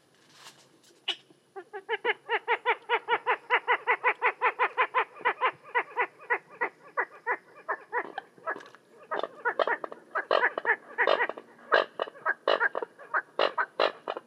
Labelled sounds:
Pied-billed Grebe (Podilymbus podiceps)